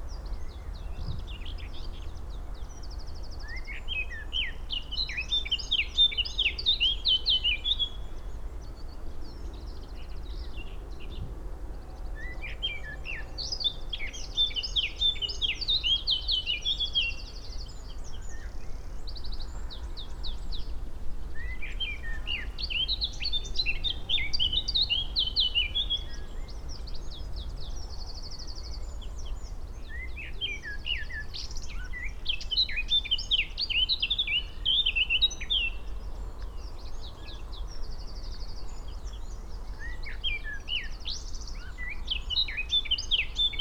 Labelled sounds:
Eurasian Blackcap (Sylvia atricapilla)
- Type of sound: song